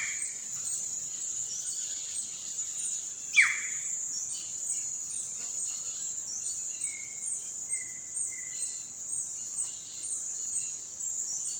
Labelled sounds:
Black-chested Jay (Cyanocorax affinis)
- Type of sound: song